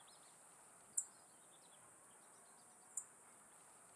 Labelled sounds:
Song Thrush (Turdus philomelos)
- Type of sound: call
- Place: Tarragonès (near Vilaseca), Tarragona, Cataluña, Spain
- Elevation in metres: 20
- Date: 2019-10-18 11:30